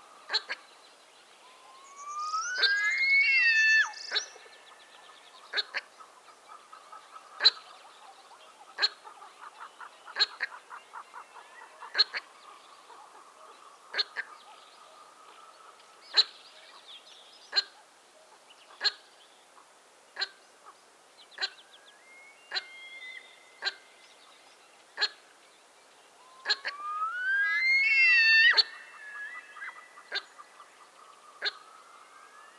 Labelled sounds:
Altai Snowcock (Tetraogallus altaicus)